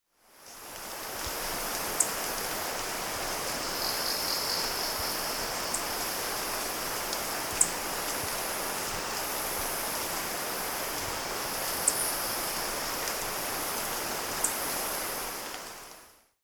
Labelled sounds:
Emerald-bellied Puffleg (Eriocnemis aline)
- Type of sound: call, feeding calls
- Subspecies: aline
- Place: Napo: upper Cordillera de los Huacamayos, Ecuador
- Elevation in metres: 2150
- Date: 2003-10-23